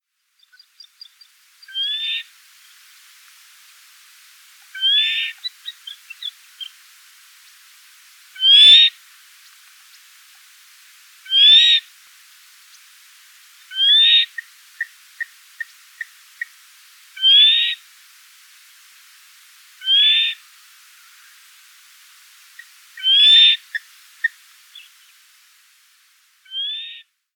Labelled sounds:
Cape Longclaw (Macronyx capensis)
- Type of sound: call
- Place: City of Matlosana, Southern DC, North West, South Africa
- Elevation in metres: 1400
- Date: 2020-01-19 08:00